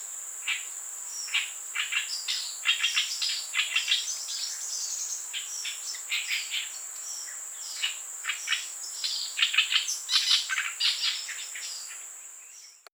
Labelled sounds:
Oriental Reed Warbler (Acrocephalus orientalis)